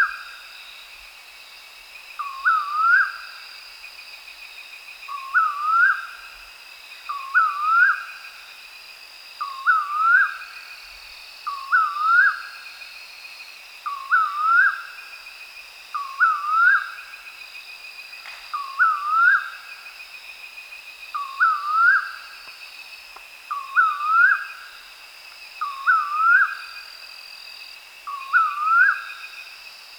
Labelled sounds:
Silky-tailed Nightjar (Antrostomus sericocaudatus)
- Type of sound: song